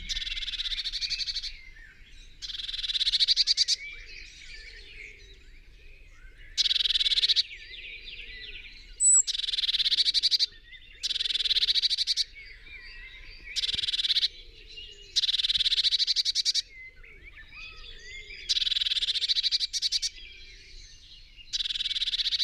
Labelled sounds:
Eurasian Blue Tit (Cyanistes caeruleus)
- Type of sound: call, song
- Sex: male
- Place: Ryedale District (near Helperthorpe), North Yorkshire, England, United Kingdom
- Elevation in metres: 80
- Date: 2009-04-07
- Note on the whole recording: Blue tit call and song ... not filtered ... parabolic